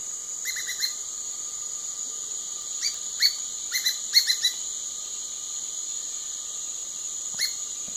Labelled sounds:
Cinnamon-crested Spadebill (Platyrinchus saturatus)
- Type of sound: call
- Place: Cristalino Jungle Lodge, MT, Brazil
- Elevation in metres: 260
- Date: 2018-08-21 08:30